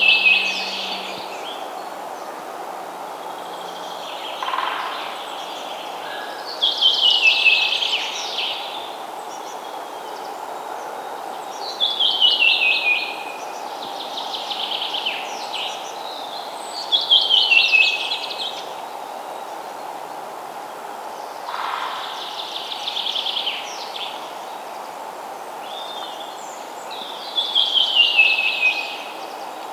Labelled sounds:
Redwing (Turdus iliacus)
- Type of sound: song